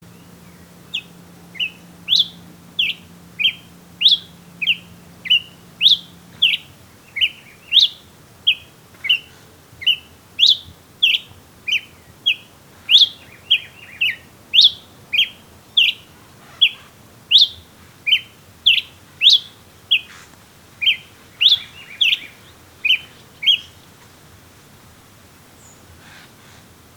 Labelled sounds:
Ruby-crowned Tanager (Tachyphonus coronatus)
- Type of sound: song
- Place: Dunas, área de proteção ambiental, Las Acácias - Pelotas, Rio Grande do Sul, Brazil
- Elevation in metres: 0
- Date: 2008-12-30 17:56